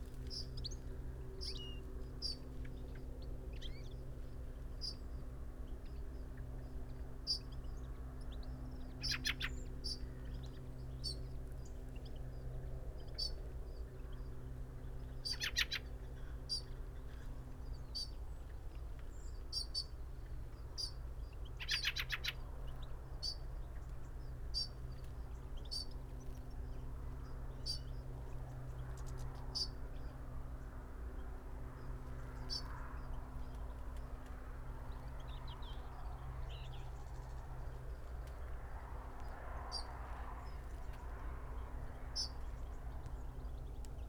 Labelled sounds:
Fieldfare (Turdus pilaris)